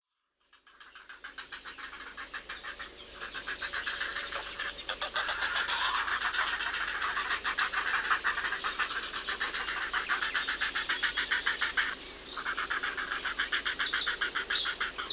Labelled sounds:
Grey Heron (Ardea cinerea)
- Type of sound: call
- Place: Vega de Toledo (near Toledo), Toledo, Castile-La Mancha, Spain
- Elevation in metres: 460
- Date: 2023-05-17 09:30